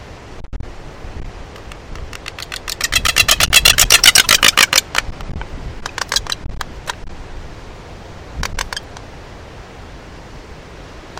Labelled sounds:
Red-footed Booby (Sula sula)
- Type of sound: call
- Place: Tromelin Island, France
- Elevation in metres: 10
- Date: 2013-04-30 11:00
- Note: Adult arriving at nest